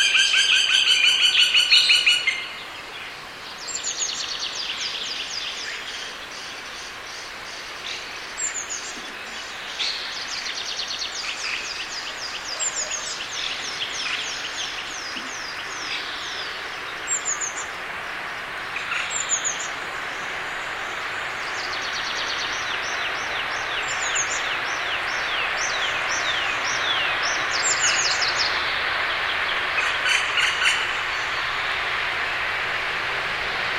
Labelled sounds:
Black Woodpecker (Dryocopus martius)
- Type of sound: song